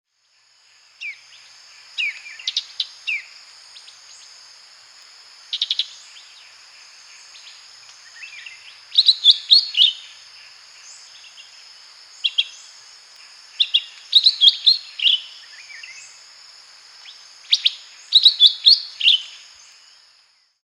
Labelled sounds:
Lesser Green Leafbird (Chloropsis cyanopogon)
- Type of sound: song
- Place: Si Phang Nga, Thailand
- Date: 2003-09-06